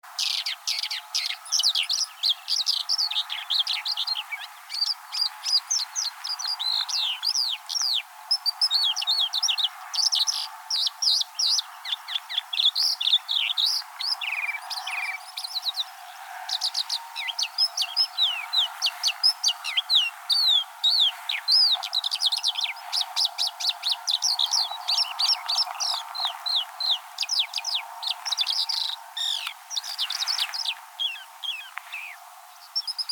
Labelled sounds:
White-winged Lark (Alauda leucoptera)
- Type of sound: song
- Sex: male
- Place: Yrgyz District, Aktobe, Kazakhstan
- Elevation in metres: 120
- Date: 2014-05-17 06:00